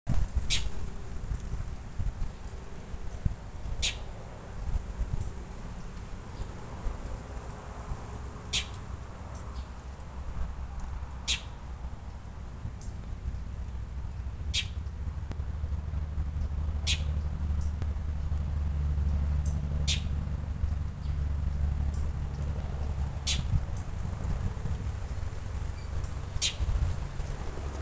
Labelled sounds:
Tropical Mockingbird (Mimus gilvus)
- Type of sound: call
- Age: adult
- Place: Taratara, Venezuela
- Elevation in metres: 40
- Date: 2023-03-16 08:00